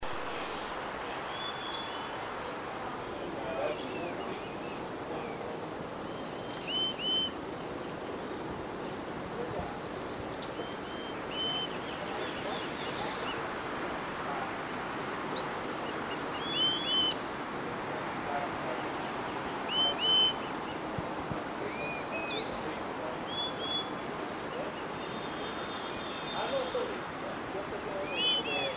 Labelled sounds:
Yellow-crowned Euphonia (Euphonia luteicapilla)
- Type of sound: call
- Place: Parque Metropolitano, Panama City, Panama
- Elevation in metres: 20
- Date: 2009-01-16